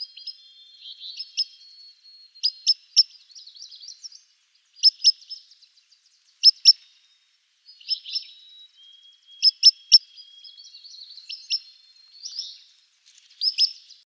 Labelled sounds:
Solitary Sandpiper (Tringa solitaria)
- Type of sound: call